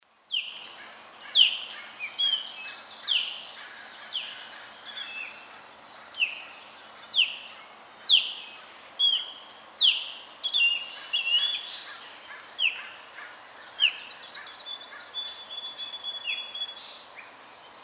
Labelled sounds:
Western Osprey (Pandion haliaetus)
- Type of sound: alarm call, call
- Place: Oaks Bottom NWR, Portland, Multnomah County, Oregon, United States
- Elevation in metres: 0
- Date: 2018-04-25 13:04